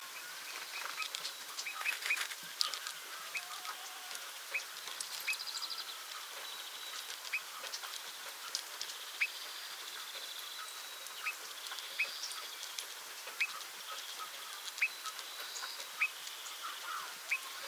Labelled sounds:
Eurasian Bullfinch (Pyrrhula pyrrhula)
- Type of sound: call
- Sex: female
- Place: Straumsbukta SNI, Norway
- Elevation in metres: 10
- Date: 2018-04-04 17:00
- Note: Zoom F4 Telinga Pro-x PIP. female arriving at bird table calling towards male bird. -2C and snow on ground